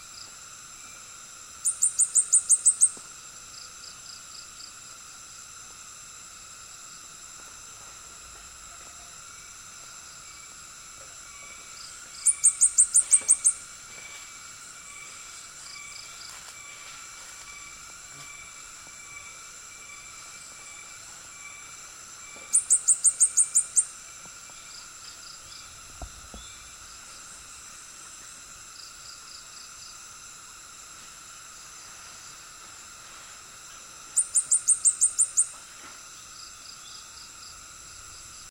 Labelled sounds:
Orange-bellied Flowerpecker (Dicaeum trigonostigma)
- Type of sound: song